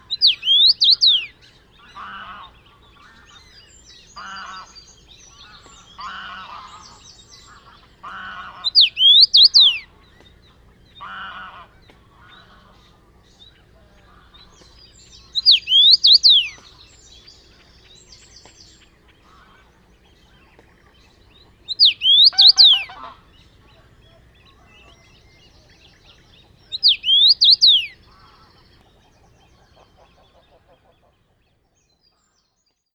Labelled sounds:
Common Rosefinch (Carpodacus erythrinus)
- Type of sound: song